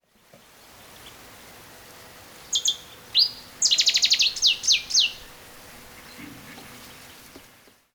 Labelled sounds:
Cetti's Warbler (Cettia cetti)
- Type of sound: song
- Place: PN L'Albufera de Valencia, Tancat de la Ratlla, Spain
- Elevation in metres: 0
- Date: 2021-02-05 10:03
- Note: Carrizal con algún Tamarix